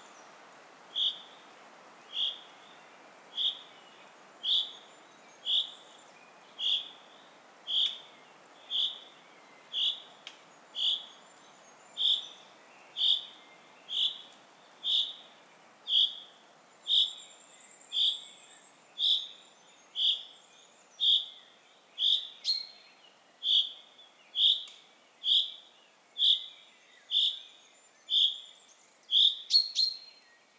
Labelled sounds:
Common Chaffinch (Fringilla coelebs)